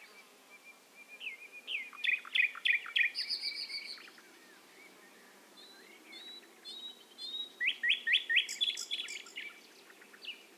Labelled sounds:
Common Nightingale (Luscinia megarhynchos)
- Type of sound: song